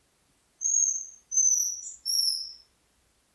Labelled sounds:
Saw-billed Hermit (Ramphodon naevius)
- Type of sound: song
- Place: Rua Coletor Irineu Comeli, 1487 (near São José, Santa Catarina), São José, Santa Catarina, Brazil
- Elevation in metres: 400
- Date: 2020-05-29 07:00